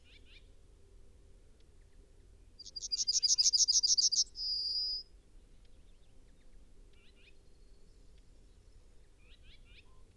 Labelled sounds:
Yellowhammer (Emberiza citrinella)
- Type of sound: song
- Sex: male
- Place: Ryedale District (near Helperthorpe), North Yorkshire, England, United Kingdom
- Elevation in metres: 90
- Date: 2015-05-14 06:19